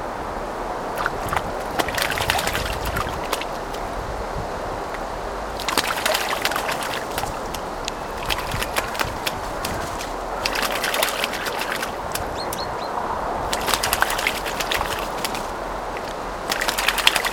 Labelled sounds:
Hooded Crow (Corvus cornix)
- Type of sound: call